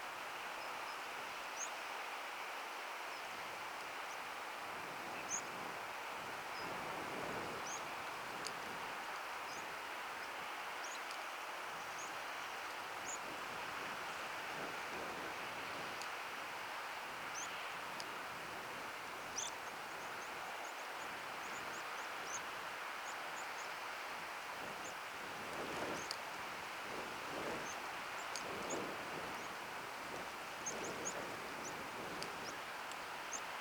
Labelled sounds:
European Rock Pipit (Anthus petrosus)
- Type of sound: flight call